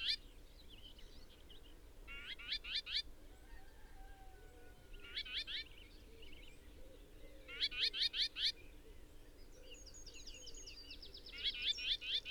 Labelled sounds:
Common Whitethroat (Curruca communis)
- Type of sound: call